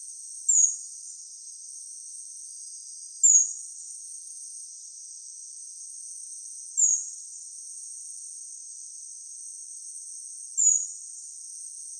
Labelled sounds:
Papuan Dwarf Kingfisher (Ceyx solitarius)
- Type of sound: call
- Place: Nimbokrang, Papua, Indonesia
- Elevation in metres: 70
- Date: 2017-09-22 07:30